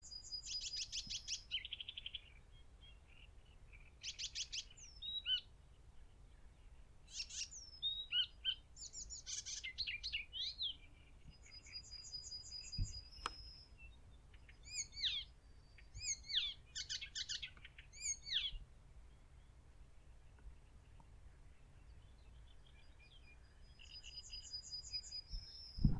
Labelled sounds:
Icterine Warbler (Hippolais icterina)
- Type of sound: song
- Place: Gmina Żytno (near Pukarzów), Powiat radomszczański, Łódzkie, Poland
- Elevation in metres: 220
- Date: 2021-05-13 16:30